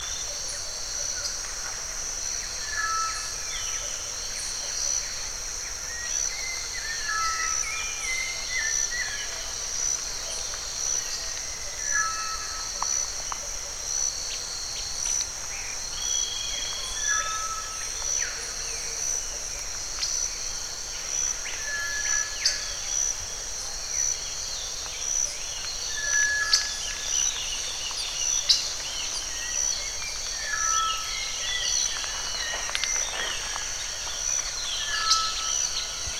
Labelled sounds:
Cinereous Tinamou (Crypturellus cinereus)
- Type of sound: song
- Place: Carajás, Aguas Claras area, Pará, Brazil
- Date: 2005-01-13 18:00
- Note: ID certainty 100%. (Archiv. tape 353 side B track 31 seq. A)